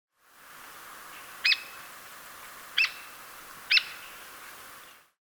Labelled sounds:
Arizona Woodpecker (Leuconotopicus arizonae)
- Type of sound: call
- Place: Road 42D, Chiricahua Mountains, Arizona, United States
- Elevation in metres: 2400
- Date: 2013-04-22 10:52